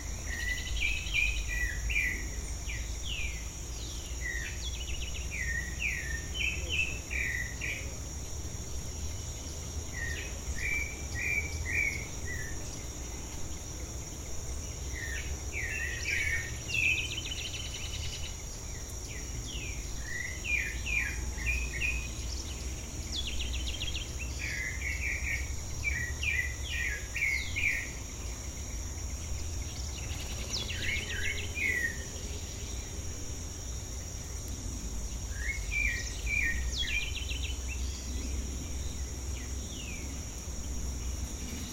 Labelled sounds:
Pale-breasted Thrush (Turdus leucomelas)
- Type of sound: song